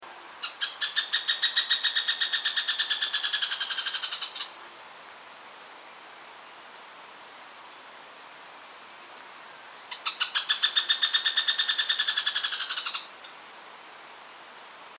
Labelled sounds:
Buff-browed Foliage-gleaner (Syndactyla rufosuperciliata)
- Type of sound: song
- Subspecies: cabanisi
- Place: Tapichalaca NR, Zamora Chinchipe, Ecuador
- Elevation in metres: 2600
- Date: 2018-03-31